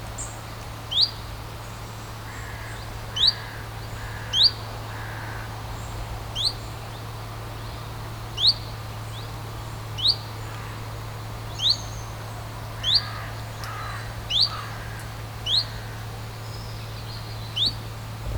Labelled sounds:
Common Chiffchaff (Phylloscopus collybita)
- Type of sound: call